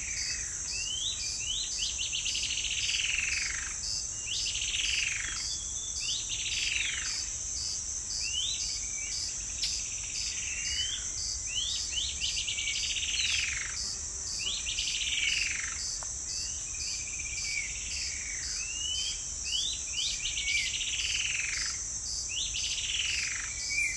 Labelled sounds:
Bluish-slate Antshrike (Thamnomanes schistogynus)
- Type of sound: song